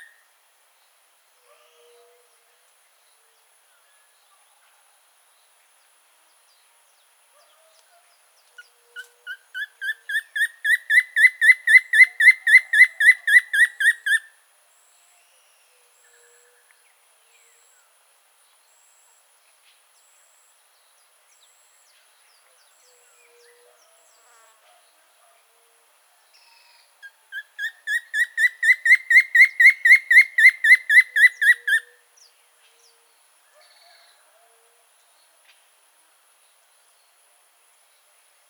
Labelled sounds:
Cocoa Woodcreeper (Xiphorhynchus susurrans)
- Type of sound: song